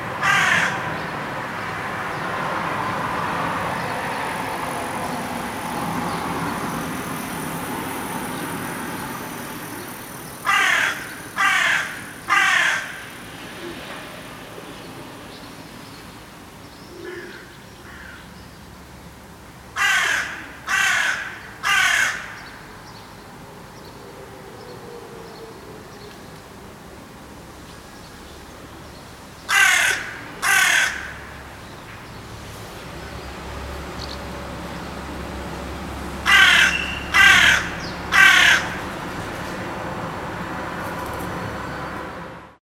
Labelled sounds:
Carrion Crow (Corvus corone)